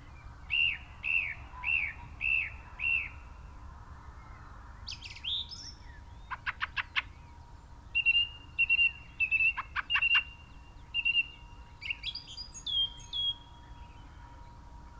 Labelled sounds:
Fieldfare (Turdus pilaris)